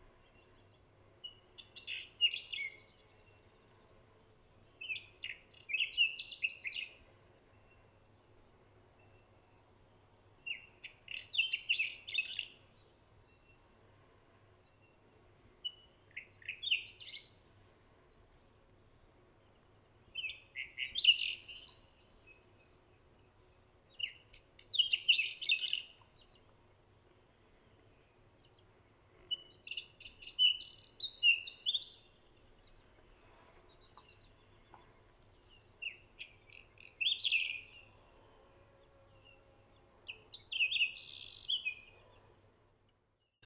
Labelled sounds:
Whinchat (Saxicola rubetra)
- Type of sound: song